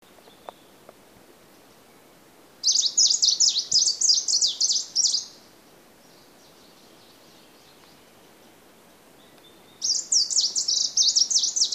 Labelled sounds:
Green Warbler (Phylloscopus nitidus)
- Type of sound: song
- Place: Borjomi Natonial Park, Georgia
- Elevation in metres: 1700
- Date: 2013-05-10 06:30